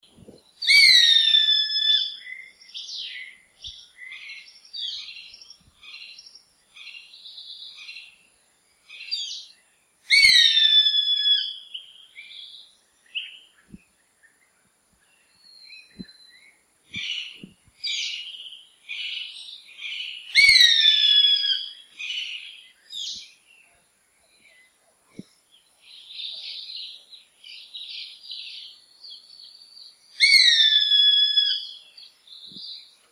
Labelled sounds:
Grey Hawk (Buteo plagiatus)
- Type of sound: call
- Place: Urraco, Yoro, Honduras
- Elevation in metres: 20
- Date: 2014-05-09 17:30